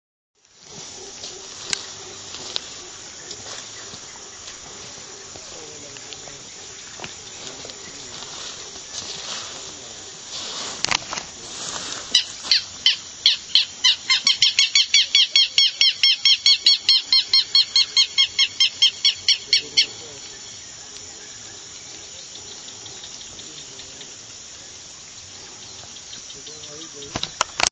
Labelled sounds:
Southern Lapwing (Vanellus chilensis)
- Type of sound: call
- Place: Boca San Carlos, Costa Rica
- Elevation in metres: 30
- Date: 2008-08-23 17:00